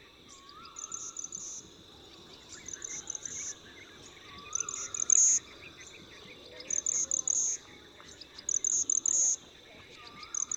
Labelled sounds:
West Himalayan Bush Warbler (Locustella kashmirensis)
- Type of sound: song